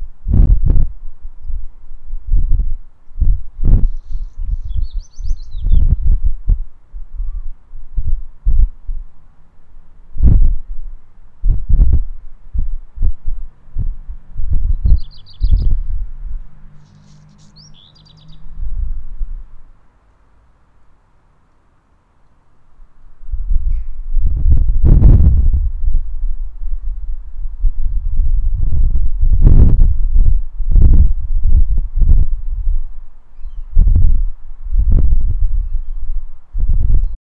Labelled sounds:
Black Redstart (Phoenicurus ochruros)